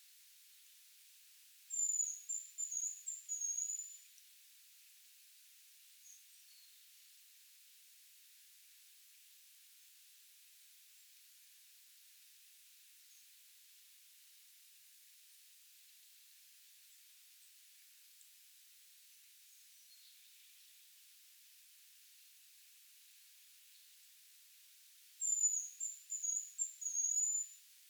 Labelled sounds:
Hazel Grouse (Tetrastes bonasia)
- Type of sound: song